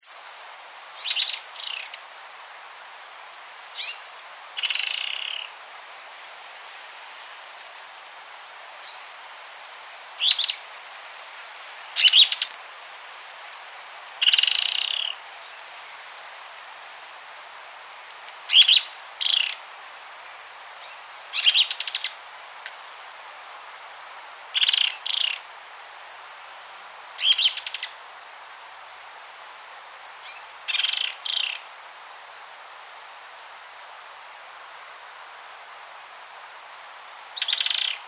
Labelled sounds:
Rufous-crowned Elaenia (Elaenia ruficeps)
- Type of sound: song
- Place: Presidente Figueiredo. Lages Ecological Park, Brazil
- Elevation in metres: 120
- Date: 2001-07-05 09:00
- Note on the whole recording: Low (7m canopy) forest on white sand - natural - on playback flew across trail and gave loud cry but not seen properly. This recording is a duplicate of XC103665